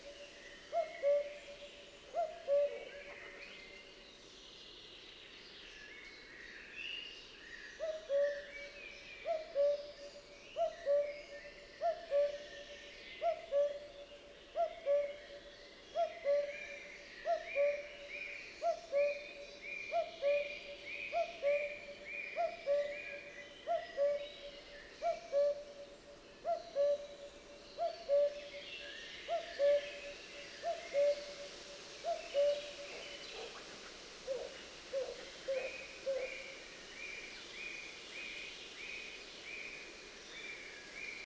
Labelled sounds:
Common Cuckoo (Cuculus canorus)
- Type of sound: call